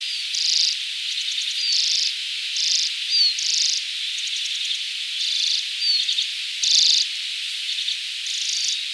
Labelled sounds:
Lesser Redpoll (Acanthis cabaret)
- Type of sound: song
- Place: Gemeinde Sölden (near Vent), Imst, Tirol, Austria
- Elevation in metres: 1900
- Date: 2017-07-05 07:30